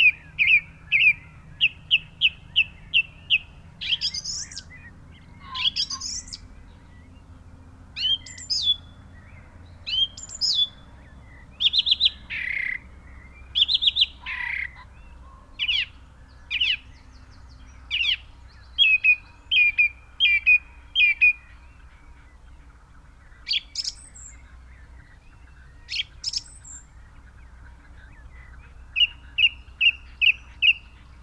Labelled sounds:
Song Thrush (Turdus philomelos)
- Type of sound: song